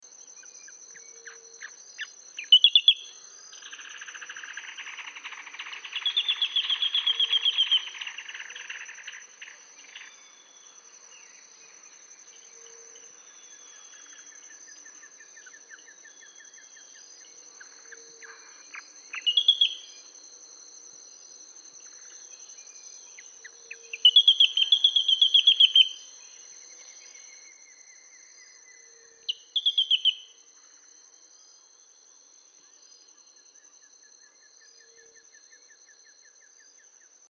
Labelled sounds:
Grey-breasted Crake (Laterallus exilis)
- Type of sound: call
- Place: RN Chuchini, Beni Department, Bolivia
- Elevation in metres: 150
- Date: 2021-11-08 06:30